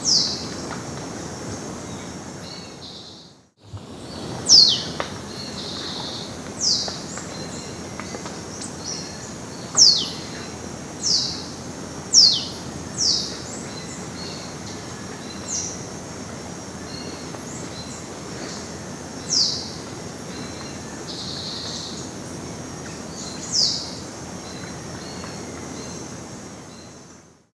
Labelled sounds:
Fulvous Shrike-Tanager (Lanio fulvus)
- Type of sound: call